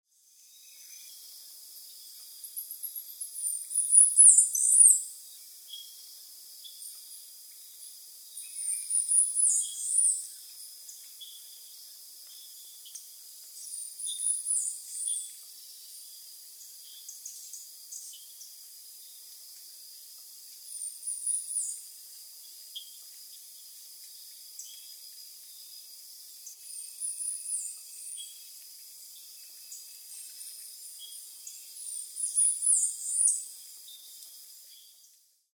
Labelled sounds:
Chestnut-capped Brushfinch (Arremon brunneinucha)
- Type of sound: song
- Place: Reserva Las Tangaras, Mindo, Pichincha, Ecuador
- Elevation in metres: 1400
- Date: 2013-12-15 17:35